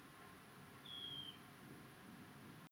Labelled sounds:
Dunlin (Calidris alpina)
- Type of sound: flight call
- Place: Trédrez-Locquémeau, Côtes-d'Armor, Bretagne, France
- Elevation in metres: 10
- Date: 2019-07-31 23:30